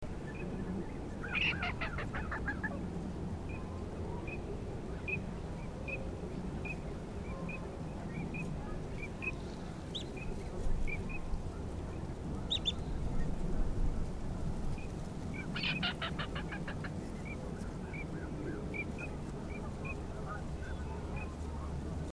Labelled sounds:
Green-winged Teal (Anas carolinensis)
- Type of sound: call
- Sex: female, male
- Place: Prime Hook, DE, United States
- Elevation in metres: 0
- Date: 2012-02-16 09:24